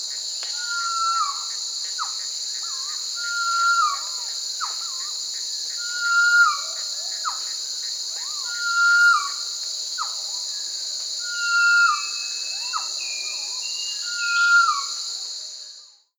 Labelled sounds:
Pavonine Quetzal (Pharomachrus pavoninus)
- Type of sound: song
- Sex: male
- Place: Reserva Natural Palmarí, Rio Javarí, AM, Brazil
- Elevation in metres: 80
- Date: 2018-08-21 09:00